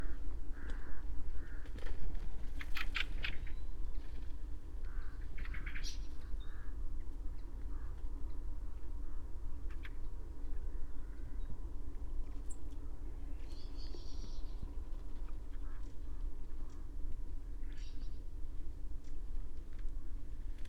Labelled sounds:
Fieldfare (Turdus pilaris)
- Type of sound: call
- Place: Ryedale District (near Helperthorpe), North Yorkshire, England, United Kingdom
- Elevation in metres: 90
- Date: 2016-11-23 07:36